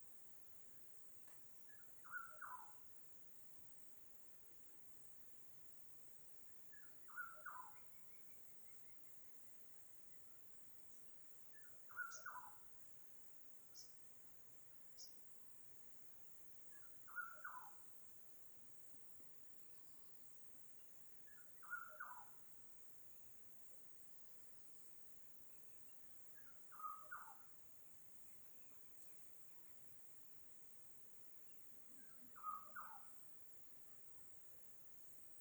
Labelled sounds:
Brown Oriole (Oriolus szalayi)
- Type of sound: song
- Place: Lumi, Aitape-Lumi District, Sandaun Province, Papua New Guinea
- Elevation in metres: 500
- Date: 2023-07-22 15:59